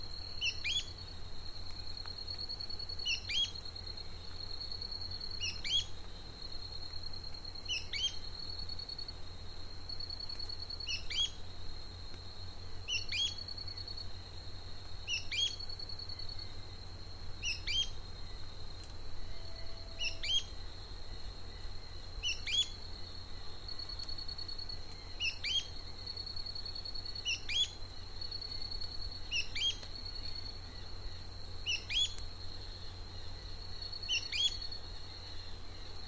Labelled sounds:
Sooty-fronted Spinetail (Synallaxis frontalis)
- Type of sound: song
- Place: Ecopousada Beira de Mato, São Roque de Minas, Minas Gerais, Brazil
- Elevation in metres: 800
- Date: 2016-12-29 07:45